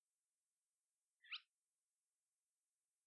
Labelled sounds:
Spotted Crake (Porzana porzana)
- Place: Angers, Maine-et-Loire, Pays de la Loire, France
- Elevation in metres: 40
- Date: 2020-04-16 03:51